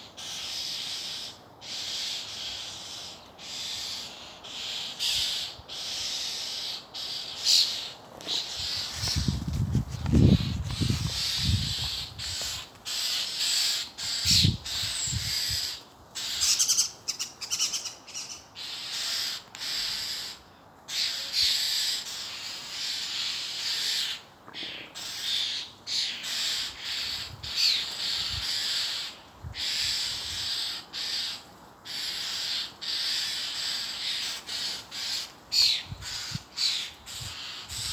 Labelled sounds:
Common Starling (Sturnus vulgaris)
- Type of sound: alarm call